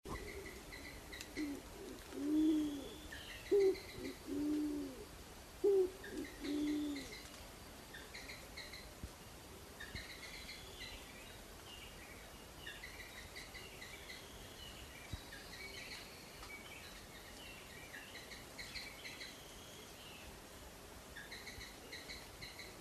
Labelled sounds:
Scaled Pigeon (Patagioenas speciosa)
- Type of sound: song
- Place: Sector El Zarza, Cordillera del Cóndor (Zamora Chinchipe), Ecuador
- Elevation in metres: 1600
- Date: 2012-11-11 07:15